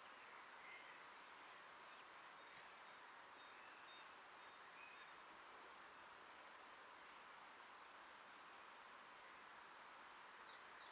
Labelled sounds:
Eurasian Penduline Tit (Remiz pendulinus)
- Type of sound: song